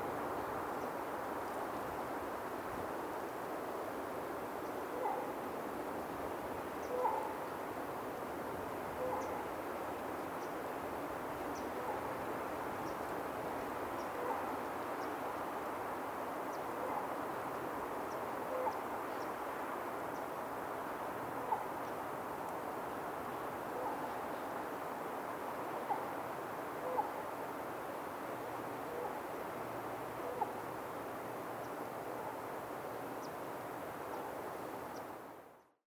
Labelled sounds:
Northern Raven (Corvus corax)
- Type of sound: flight call